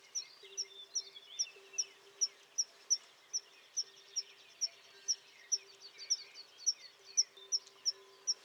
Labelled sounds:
Water Pipit (Anthus spinoletta)
- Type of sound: alarm call
- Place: Le Reposoir, Haute-Savoie, Auvergne-Rhône-Alpes, France
- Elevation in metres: 1800
- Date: 2020-06-13 07:30